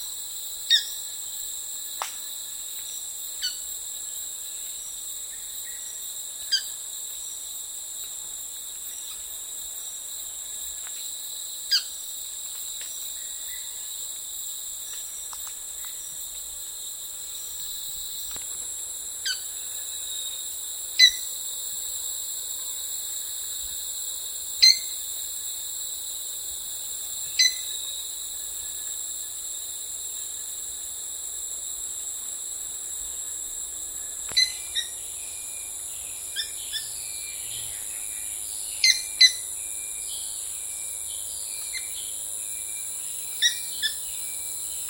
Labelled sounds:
Rufous Piculet (Sasia abnormis)
- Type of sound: call
- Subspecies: abnormis
- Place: Borneo Nature Lodge, Kota Kinabatangan, Sabah, Borneo, Malaysia
- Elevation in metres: 10
- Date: 2013-08-22 12:30